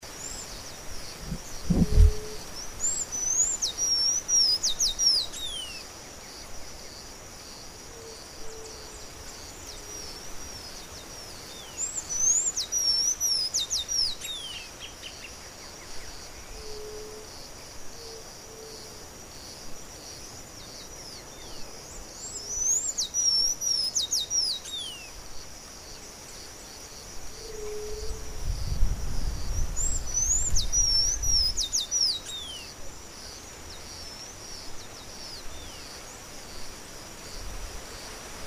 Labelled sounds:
Sayaca Tanager (Thraupis sayaca)
- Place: Estacion Biologica Corrientes, San Cayetano (San Cosme), Corrientes, Argentina
- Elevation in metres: 40
- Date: 2011-12-14